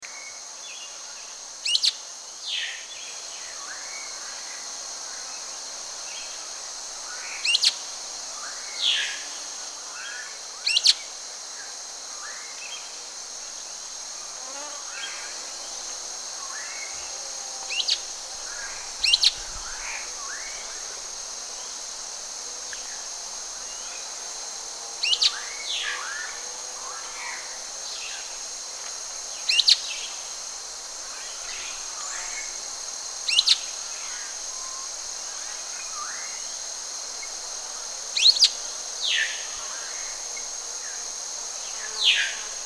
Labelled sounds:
White-bellied Cuckooshrike (Coracina papuensis)
- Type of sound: call
- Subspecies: elegans
- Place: Mt Austen, Guadalcanal, Solomon Islands
- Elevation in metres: 300
- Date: 2015-09-20 08:41